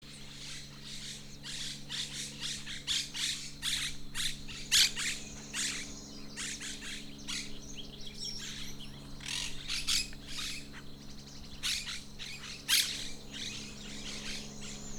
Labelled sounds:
Monk Parakeet (Myiopsitta monachus)
- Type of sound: call
- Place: Reserva Biológica do Mato Grande - Arroio Grande, Rio Grande do Sul, Brazil
- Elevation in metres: 10
- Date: 2008-12-13 00:00